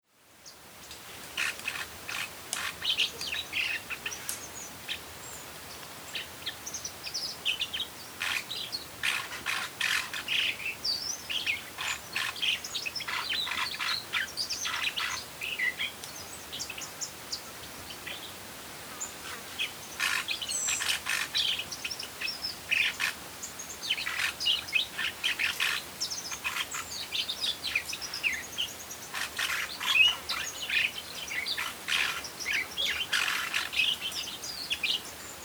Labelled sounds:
Lark Sparrow (Chondestes grammacus)
- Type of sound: subsong
- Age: juvenile
- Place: Antioch, Contra Costa County, California, United States
- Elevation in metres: 220
- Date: 2021-09-24 10:00
- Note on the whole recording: One of seven LASPs singing subsongs in a large live oak directly above me. The singing bout went on for over 40 minutes, ending when the bird flew off to forage in the nearby dry grass. High pass filter normalized in Audacity